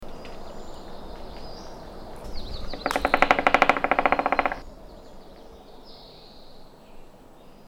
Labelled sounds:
Pileated Woodpecker (Dryocopus pileatus)
- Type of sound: drumming
- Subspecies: abieticola
- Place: Packwood, Lewis County, Washington, United States
- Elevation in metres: 360
- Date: 2015-06-18 06:08